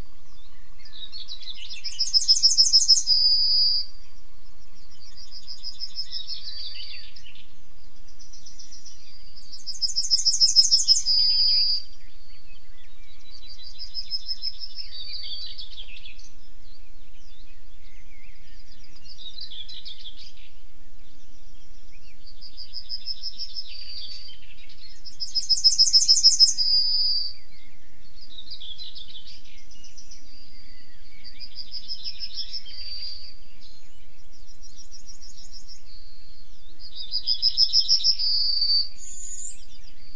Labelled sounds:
Yellowhammer (Emberiza citrinella)
- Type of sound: song